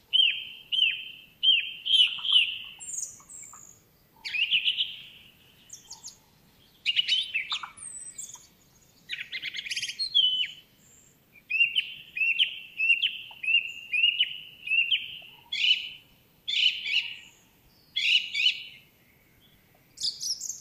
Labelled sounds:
Song Thrush (Turdus philomelos)
- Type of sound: song